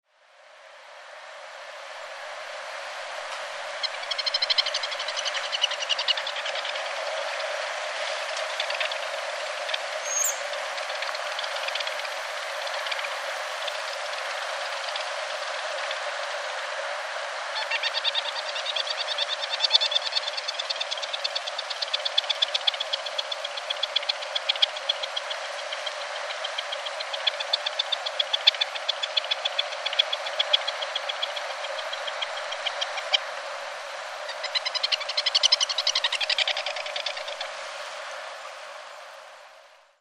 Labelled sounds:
Herald Petrel (Pterodroma heraldica)
- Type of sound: song
- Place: Mount Maungapu, Aitutaki, Cook Islands, New Zealand
- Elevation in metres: 80
- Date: 2012-07-25 17:31
- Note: Same birds as XC 110900. Two birds in display flight. Birds flying with slow wingbeats like nightjars then dropping down while giving the bleating/whinnying sound. Unfortunately very windy and lots of palm trees rustling and hissing... Recording low-frequency filtered. Recording equipment: Telinga Pro 7 Stereo Dat Mic, Sound Devices 702